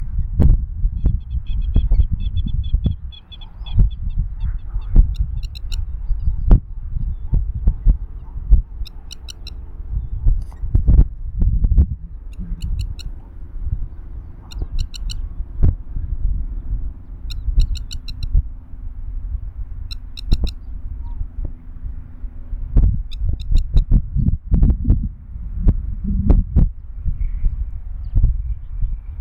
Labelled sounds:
Long-toed Lapwing (Vanellus crassirostris)
- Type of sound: call
- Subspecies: crassirostris
- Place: Nairobi National Park, Kenya
- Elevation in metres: 1540
- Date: 2023-04-01 08:00